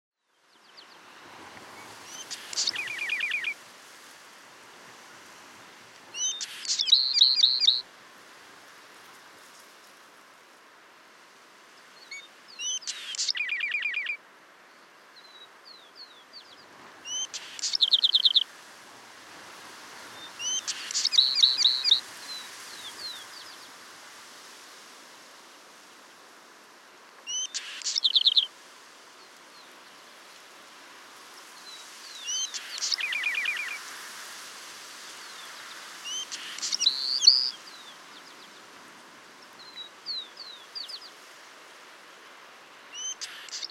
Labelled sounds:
Grass Wren (Cistothorus platensis)
- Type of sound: song
- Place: Torres del Paine, XII Región, Chile
- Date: 2018-12-13 16:00